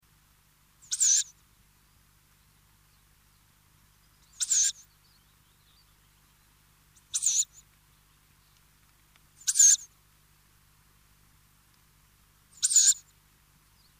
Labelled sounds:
Tawny Owl (Strix aluco)
- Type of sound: nestlings
- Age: nestling
- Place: Mullsjön, Hjo, Västergötland, Sweden
- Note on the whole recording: calls from nestbox